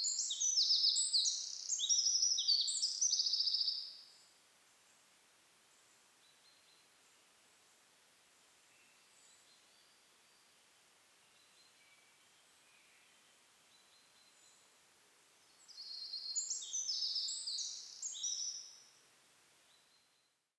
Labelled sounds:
Eurasian Wren (Troglodytes troglodytes)
- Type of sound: song